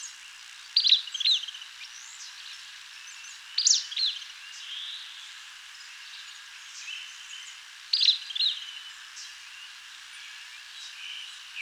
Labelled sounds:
Buff-breasted Flycatcher (Empidonax fulvifrons)
- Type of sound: song, noise of powerline
- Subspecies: rubicundus
- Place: Parque las maravillas, Topilejo, Mexico
- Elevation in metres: 2900
- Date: 2018-06-10 08:00